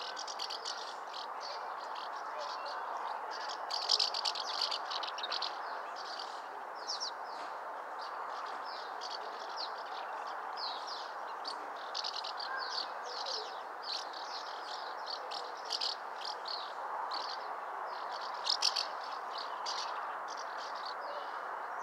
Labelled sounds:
Common House Martin (Delichon urbicum)
- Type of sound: flight call